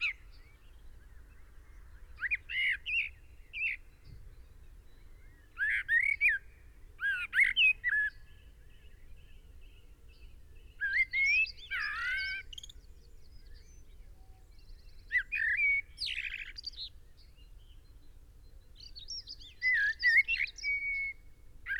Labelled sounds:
Common Blackbird (Turdus merula)
- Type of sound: song